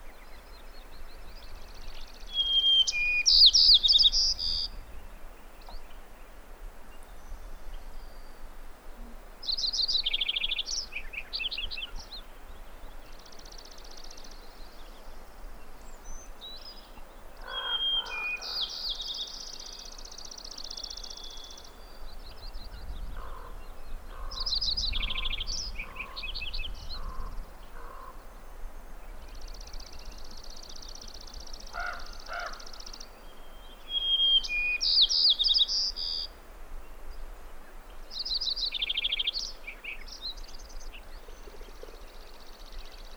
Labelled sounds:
White-crowned Sparrow (Zonotrichia leucophrys)
- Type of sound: song